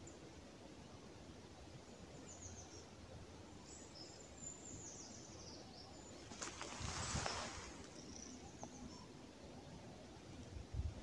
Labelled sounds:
Eurasian Treecreeper (Certhia familiaris)